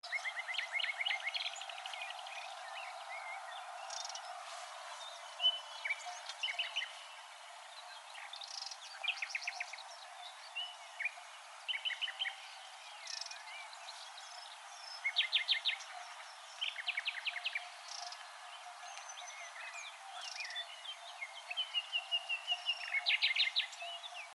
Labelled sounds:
Moltoni's Warbler (Curruca subalpina)
- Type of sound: call
- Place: Cecima, Provincia di Pavia, Lombardy, Italy
- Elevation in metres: 420
- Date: 2018-06-12 10:00